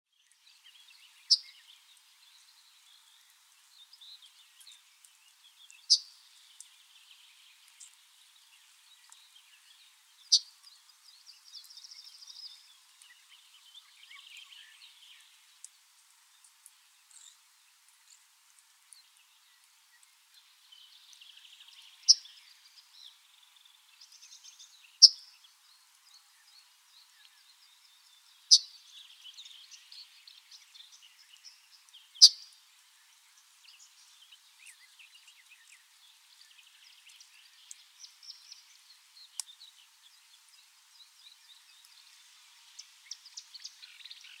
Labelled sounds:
Yellowhammer (Emberiza citrinella)
- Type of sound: call
- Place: Lümanda vald, Saaremaa, Estonia
- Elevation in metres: 0
- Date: 2017-06-10 08:16